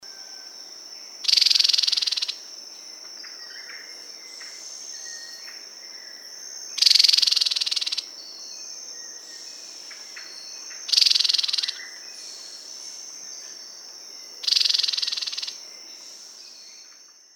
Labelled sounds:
Scalloped Antbird (Myrmoderus ruficauda)
- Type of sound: call
- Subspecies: soror
- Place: Jaqueira Private Reserve, State of Pernambuco, Brazil
- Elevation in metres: 700
- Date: 2004-03-23 05:59
- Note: Montane forest. Pair present. This is Call A in our DVD-ROM 'Birds of Brazil'